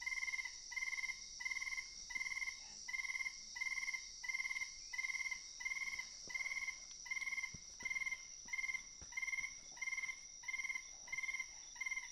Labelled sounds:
Tatama Tapaculo (Scytalopus alvarezlopezi)
- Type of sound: song